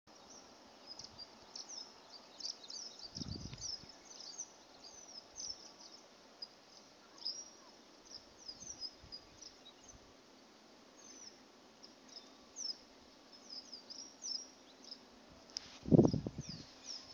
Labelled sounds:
Red Avadavat (Amandava amandava)
- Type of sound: call
- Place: Pimprisekam, Jalgaon, Maharashtra, India
- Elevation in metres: 200
- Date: 2018-06-17